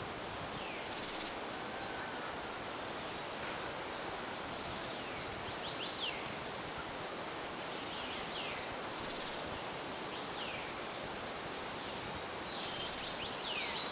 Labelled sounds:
Rufous-faced Warbler (Abroscopus albogularis)
- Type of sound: song